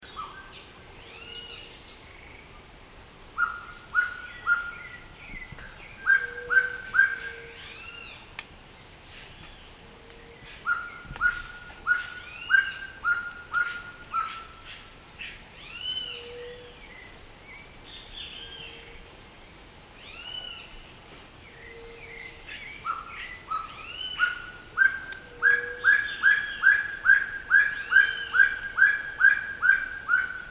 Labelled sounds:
Slaty-breasted Wood Rail (Aramides saracura)
- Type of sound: song
- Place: Rebio Tinguá, Nova Iguaçu, RJ, Brazil
- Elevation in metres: 95
- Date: 2011-12-17 18:30